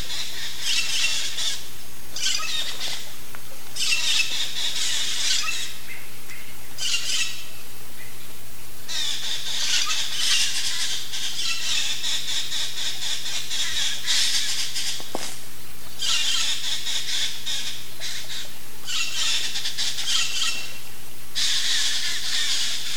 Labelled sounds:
San Blas Jay (Cyanocorax sanblasianus)
- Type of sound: call